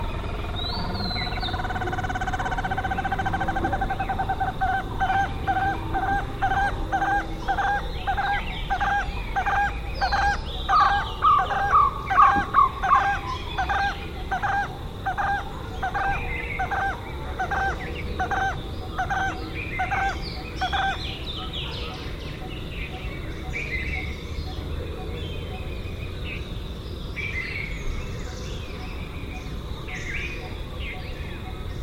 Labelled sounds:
Brown-headed Barbet (Psilopogon zeylanicus)
- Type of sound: song
- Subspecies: caniceps
- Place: Dehradun, Dehradun, Uttarakhand, India
- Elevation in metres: 600
- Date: 2019-04-13 06:28